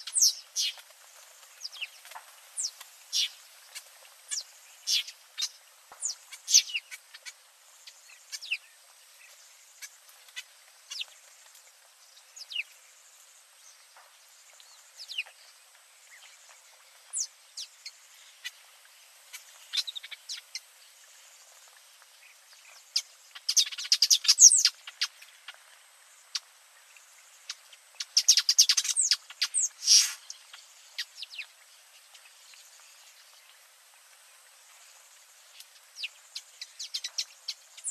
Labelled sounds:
Black-headed Weaver (Ploceus melanocephalus)